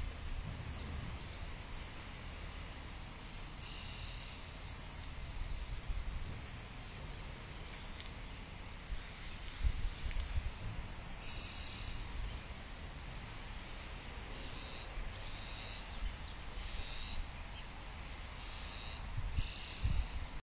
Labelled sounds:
Chestnut-backed Chickadee (Poecile rufescens)
- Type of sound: call